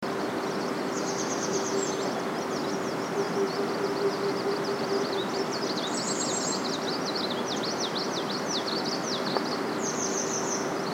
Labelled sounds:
Oriental Cuckoo (Cuculus optatus)
- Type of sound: song
- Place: Vaninskiy rayon, Khabarovsk Krai, Russian Federation
- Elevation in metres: 50
- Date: 2013-06-15 11:30